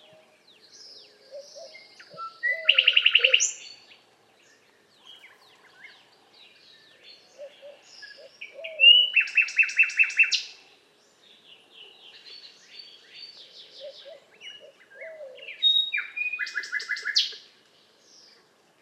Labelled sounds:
Russet-crowned Motmot (Momotus mexicanus)
- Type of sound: call